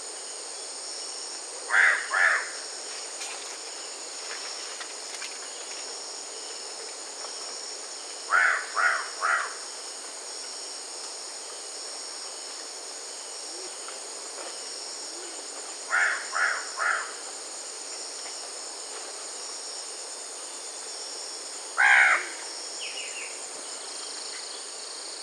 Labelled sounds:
Small Crow (Corvus samarensis)
- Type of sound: call